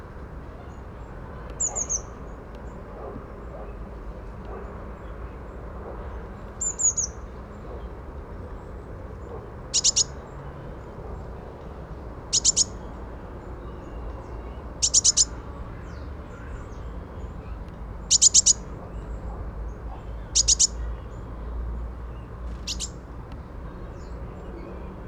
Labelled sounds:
Eurasian Blue Tit (Cyanistes caeruleus)
- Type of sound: call, dogs barking, human voices, wingbeats
- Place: Great Britain (near Sully), Vale of Glamorgan, Wales, United Kingdom
- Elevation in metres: 10
- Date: 2023-01-21 10:32